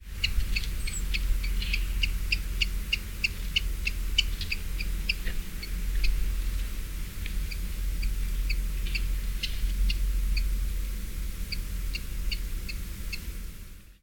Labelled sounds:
Great Tit (Parus major)
- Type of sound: call
- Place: Jyväskylä, Jyväskylä, Keski-Suomi, Finland
- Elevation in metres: 110
- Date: 2023-05-08 07:30